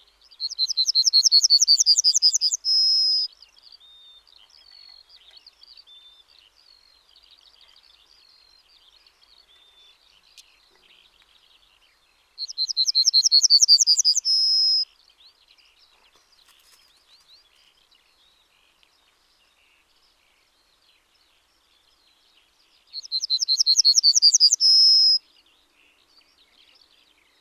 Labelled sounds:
Yellowhammer (Emberiza citrinella)
- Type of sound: song